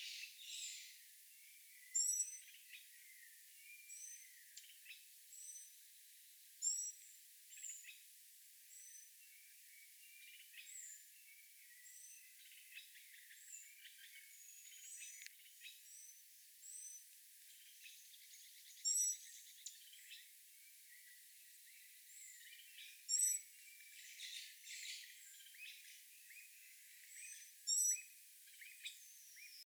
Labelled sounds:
Chestnut-backed Tanager (Stilpnia preciosa)
- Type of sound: call